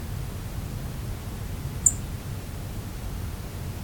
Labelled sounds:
Song Thrush (Turdus philomelos)
- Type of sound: Nocturnal flight call, flight call
- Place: Châlons-en-Champagne, Marne, Grand Est, France
- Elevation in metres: 90
- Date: 2018-10-09 00:00